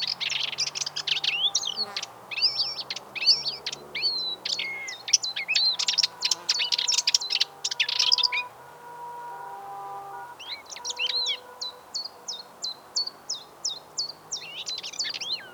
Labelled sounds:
Eastern Subalpine Warbler (Curruca cantillans)
- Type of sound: song